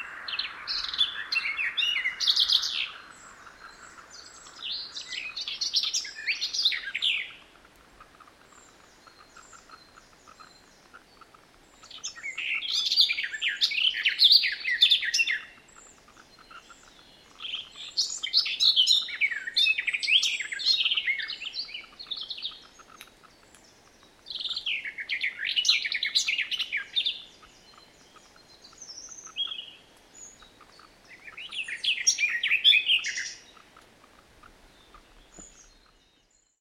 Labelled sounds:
Garden Warbler (Sylvia borin)
- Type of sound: song